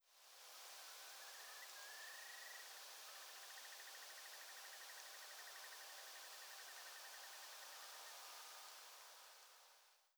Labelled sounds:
Eurasian Whimbrel (Numenius phaeopus)
- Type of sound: nocturnal flight call, song
- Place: Tarnos, Landes, Nouvelle-Aquitaine, France
- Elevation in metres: 40
- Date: 2024-04-19 02:50